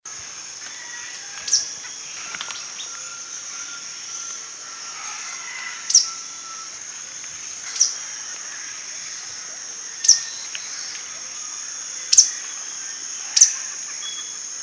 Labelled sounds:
White-eyed Stipplethroat (Epinecrophylla leucophthalma)
- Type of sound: call, song, calls, half song
- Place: Rio Tapajós, Apuí, Amazonas, Brazil
- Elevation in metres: 107
- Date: 2008-03-13 7:30